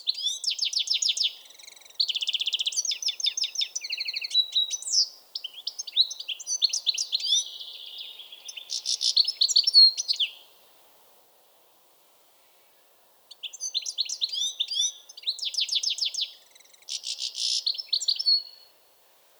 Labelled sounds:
European Goldfinch (Carduelis carduelis)
- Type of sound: song